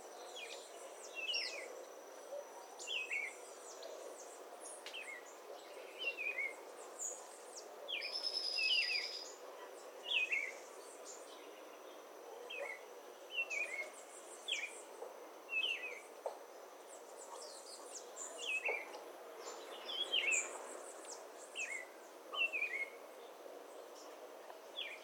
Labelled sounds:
Buff-throated Saltator (Saltator maximus)